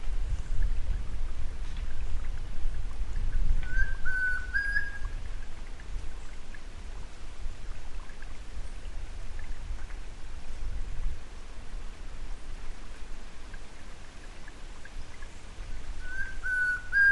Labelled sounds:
Chestnut-crowned Antpitta (Grallaria ruficapilla)
- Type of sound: song